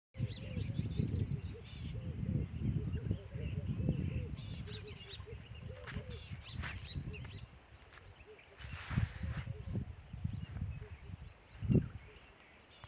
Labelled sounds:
Bronzy Sunbird (Nectarinia kilimensis)
- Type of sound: call
- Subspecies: kilimensis
- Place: kwakilusu, oloitoktok, Kenya
- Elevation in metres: 1400
- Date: 2020-07-19 09:21
- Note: bird feeding on nector from milstetoe flowers